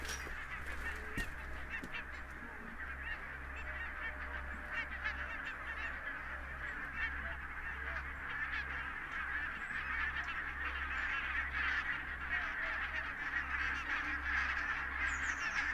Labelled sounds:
Barnacle Goose (Branta leucopsis)
- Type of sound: call, flight call
- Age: adult
- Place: Caerlaverock WWT, Dumfriesshire, Scotland, United Kingdom
- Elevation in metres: 10
- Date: 2022-01-30 08:05